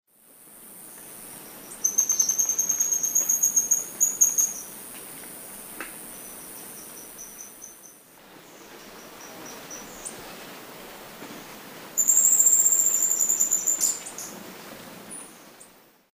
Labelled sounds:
Green-and-black Fruiteater (Pipreola riefferii)
- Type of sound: song
- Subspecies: occidentalis
- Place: Esmeraldas: San Vicente Alto, Cordillera de Lachas, Cotacachi-Cayapas Ecological Reserve, Ecuador
- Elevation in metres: 1750